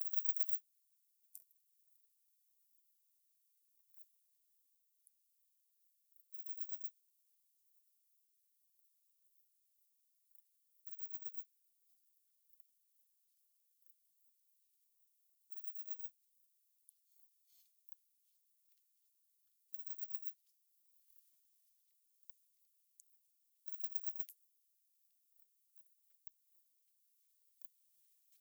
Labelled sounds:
French Mountain Bush-cricket (Antaxius sorrezensis)
- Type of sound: calling song